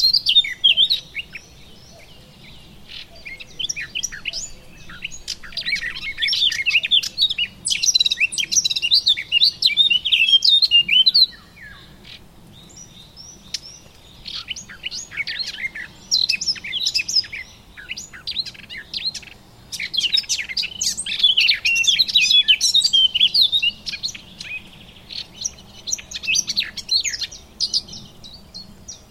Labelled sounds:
Eurasian Blackcap (Sylvia atricapilla)
- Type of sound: song